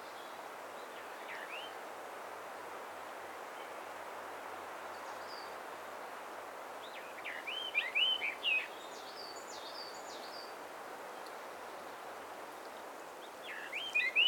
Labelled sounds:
Western Orphean Warbler (Curruca hortensis)
- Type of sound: song